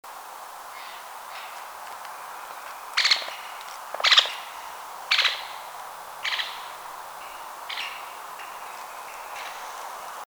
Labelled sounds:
White-headed Woodpecker (Leuconotopicus albolarvatus)
- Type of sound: flight call
- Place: Mammoth Lakes, Mono County, California, United States
- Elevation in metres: 2300
- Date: 2015-05-20 10:03